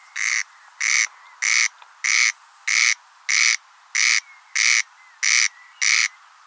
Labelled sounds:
Corn Crake (Crex crex)
- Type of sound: song
- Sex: male
- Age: adult
- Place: Gemeinde Aigen im Ennstal (near Fischern), Liezen, Steiermark, Austria
- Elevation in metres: 650
- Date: 2023-05-19 18:30
- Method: in the hand